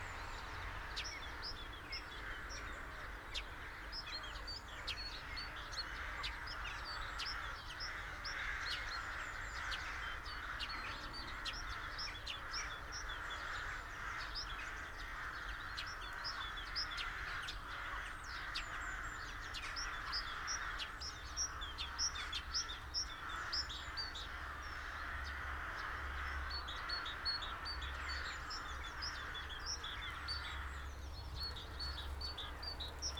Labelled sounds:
Rook (Corvus frugilegus)
- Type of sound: call, flight call
- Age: adult
- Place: Ryedale District, (near Helperthorpe), North Yorkshire, England, United Kingdom
- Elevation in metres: 80
- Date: 2020-01-17 08:27
- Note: Rook call ... lavalier mics clipped to bush ... not filtered ... background noise